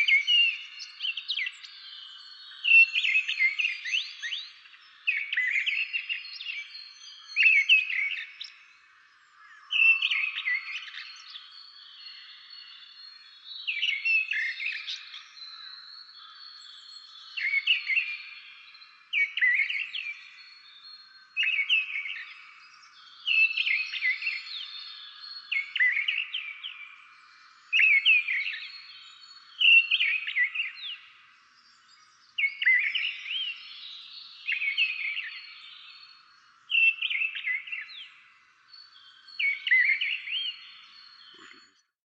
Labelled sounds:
Mistle Thrush (Turdus viscivorus)